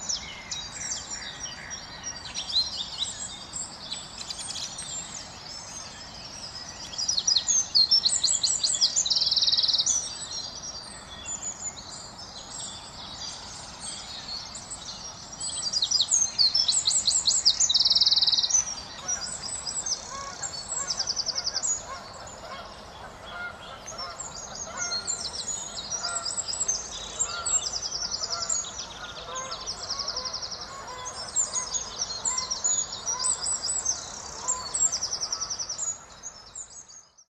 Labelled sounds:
Eurasian Wren (Troglodytes troglodytes)
- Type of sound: song